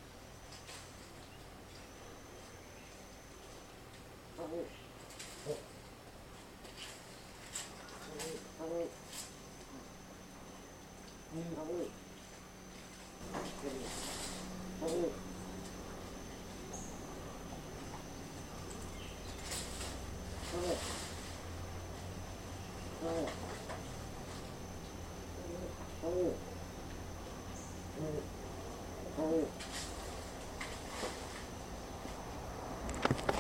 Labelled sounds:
Australian Brushturkey (Alectura lathami)
- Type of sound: call
- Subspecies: lathami
- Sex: female
- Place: Cassowary House, Kuranda, Queensland, Australia
- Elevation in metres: 360
- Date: 2013-09-27 08:00
- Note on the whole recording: Several females were poking about in leaf litter below the veranda and engaging in quiet contact calls